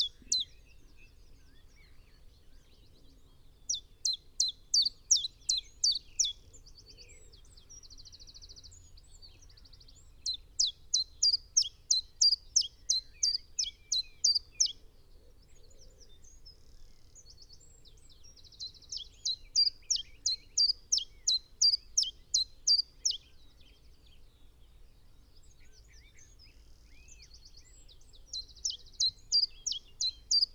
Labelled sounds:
Common Chiffchaff (Phylloscopus collybita)
- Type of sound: song